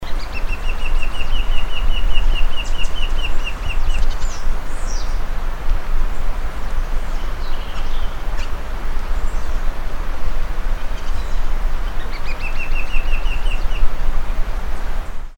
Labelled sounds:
Yellow-cheeked Becard (Pachyramphus xanthogenys)
- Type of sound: song?
- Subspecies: peruanus
- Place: Above Cirialo, Cusco, Peru
- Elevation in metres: 1350
- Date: 2009-03-12 12:00
- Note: Male. New site for the species; pair near presumed nest